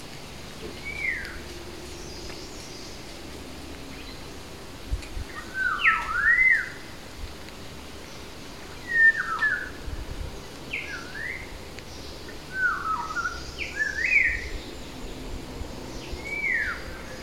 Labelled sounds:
Slender-billed Oriole (Oriolus tenuirostris)
- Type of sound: song
- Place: Doi Inthanon, km 34, Amphoe Chom Thong, Chang Wat Chiang Mai, Thailand
- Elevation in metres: 1600
- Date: 2021-02-10 09:00